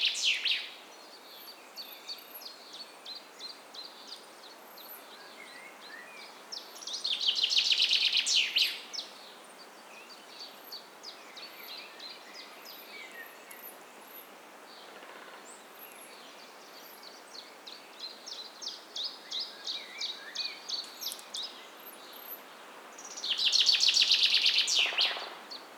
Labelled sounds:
Common Chaffinch (Fringilla coelebs)
- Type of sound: song